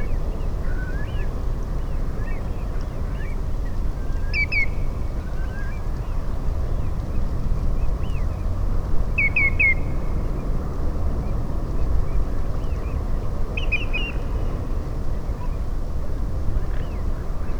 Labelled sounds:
Common Greenshank (Tringa nebularia)
- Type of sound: flight call
- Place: Tacumshin Lake (East End), County Wexford, Ireland
- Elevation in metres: 0
- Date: 2023-01-28 16:30
- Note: Close fly-by